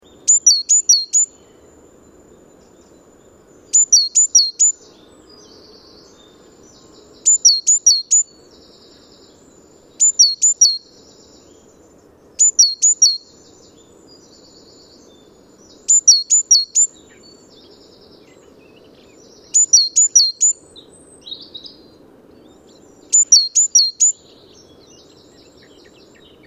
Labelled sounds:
Great Tit (Parus major)
- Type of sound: song
- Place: Port del Bruc, Anoia, Catalonia, Spain
- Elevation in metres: 650
- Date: 2015-04-14 10:30